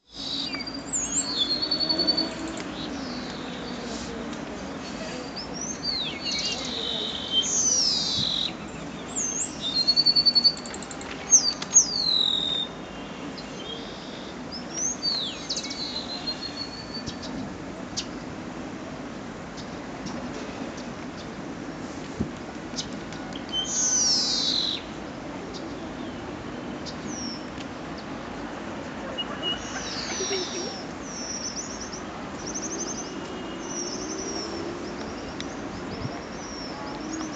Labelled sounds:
Yellow-hooded Blackbird (Chrysomus icterocephalus)
- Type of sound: song
- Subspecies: bogotensis
- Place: Humedal la Vaca, Bogotá, Colombia
- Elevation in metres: 2500
- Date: 2016-02-13 07:30